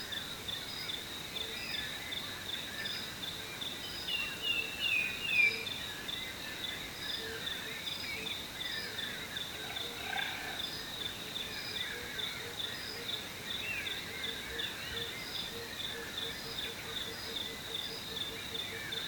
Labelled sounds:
African Broadbill (Smithornis capensis)